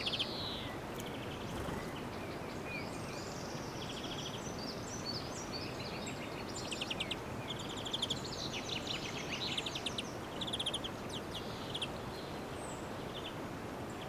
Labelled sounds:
European Greenfinch (Chloris chloris)